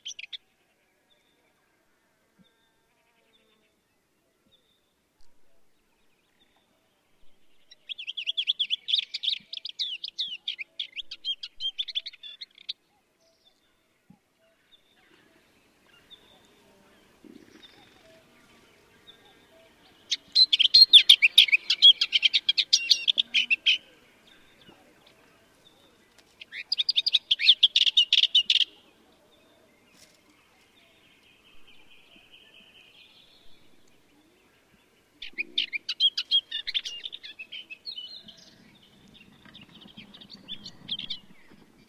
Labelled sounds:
Lesser Whitethroat (Curruca curruca)
- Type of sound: song